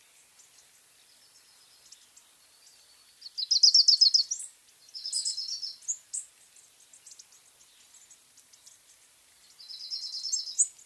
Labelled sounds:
Orange-crowned Warbler (Leiothlypis celata)